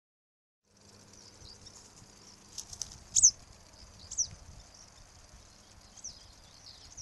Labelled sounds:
Western Yellow Wagtail (Motacilla flava)
- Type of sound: flight call
- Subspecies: flava
- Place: Bnei Shimon Regional Council, Southern District, Israel
- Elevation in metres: 220
- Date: 2013-09-02 07:30